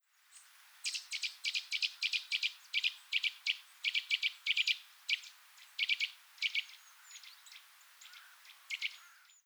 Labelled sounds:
Eurasian Nuthatch (Sitta europaea)
- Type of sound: call
- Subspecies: europaea
- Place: Järveküla, Tarvastu Parish, Viljandi County, Estonia
- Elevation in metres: 50
- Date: 2020-12-31 13:00
- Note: Dyut-calls. HPF NR